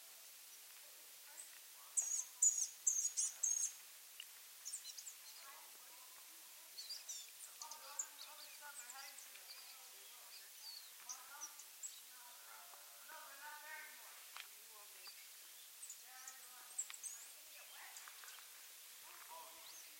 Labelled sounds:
Blue-grey Gnatcatcher (Polioptila caerulea)
- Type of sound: song
- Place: Agatha A. Durland Scout Reservation, Putnam Valley, New York, United States
- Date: 2013-04-27 13:00
- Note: Simple and complex songs